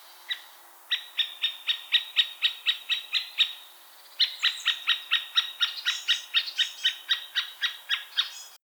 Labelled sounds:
Middle Spotted Woodpecker (Dendrocoptes medius)
- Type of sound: call
- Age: adult
- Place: NSG Seeholz (near Dießen am Ammersee), Landsberg/L., Oberbayern, Bayern, Germany
- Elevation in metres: 550
- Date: 2021-02-14 11:12